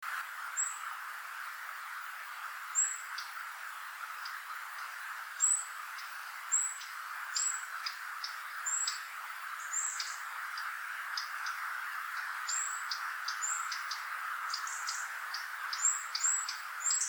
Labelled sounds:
Goldcrest (Regulus regulus)
- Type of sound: call
- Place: Augsburg, Siebentischwald, east of past Behringer Hof, Germany
- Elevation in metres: 500
- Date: 2017-08-15 05:30